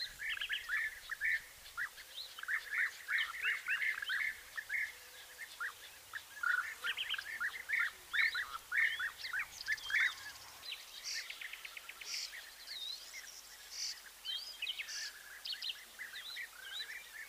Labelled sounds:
European Bee-eater (Merops apiaster)